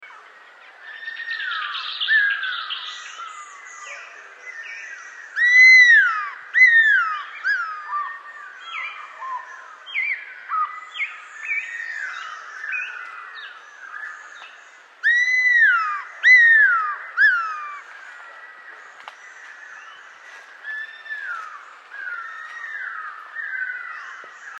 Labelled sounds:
Cuckoo Roller (Leptosomus discolor)
- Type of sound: call
- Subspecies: discolor
- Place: Zombitse NP, Toliara Prov., Madagascar
- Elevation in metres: 800
- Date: 2010-11-10 7:14